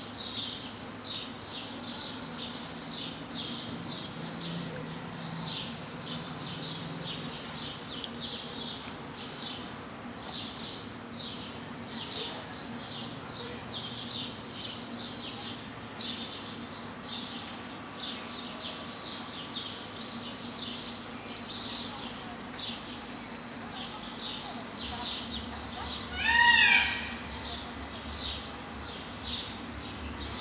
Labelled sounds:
Bananaquit (Coereba flaveola)